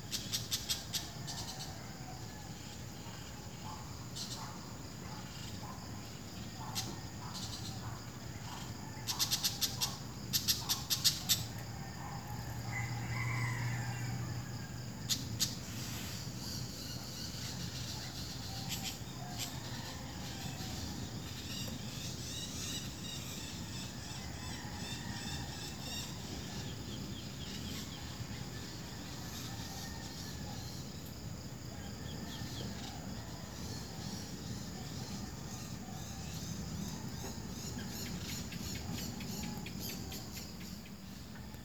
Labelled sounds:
Brown Shrike (Lanius cristatus)